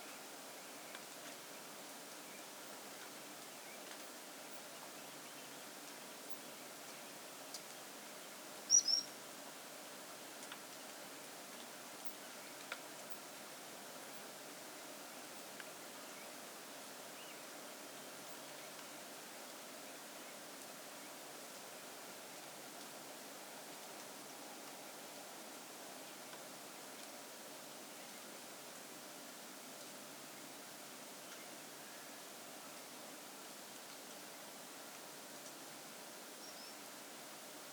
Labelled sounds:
Common Sandpiper (Actitis hypoleucos)